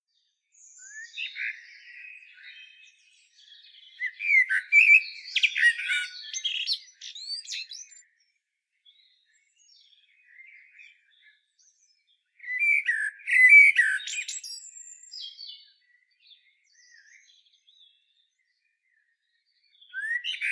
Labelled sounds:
Common Blackbird (Turdus merula)
- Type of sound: song
- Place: Essen-Werden, Ruhrgebiet, Nordrhein-Westfalen, Germany
- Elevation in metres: 90
- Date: 2016-05-28 04:32
- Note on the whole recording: The same bird as in XC312260